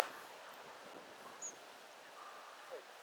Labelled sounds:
Tree Pipit (Anthus trivialis)
- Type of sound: flight call
- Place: Amsterdam, Amsterdam, Noord-Holland, Netherlands
- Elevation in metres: 10
- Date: 2020-09-17 08:30
- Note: During migration survay